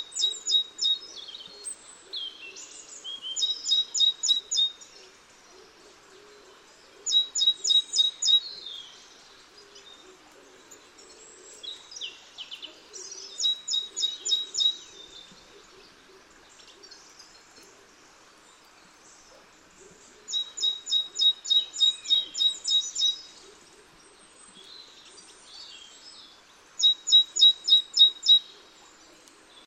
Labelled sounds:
Great Tit (Parus major)
- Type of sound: song